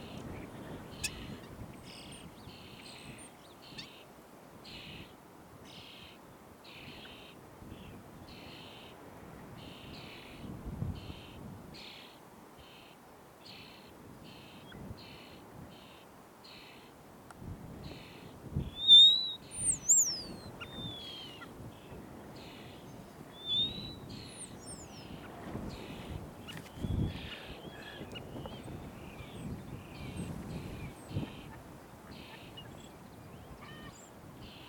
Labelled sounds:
Common Starling (Sturnus vulgaris)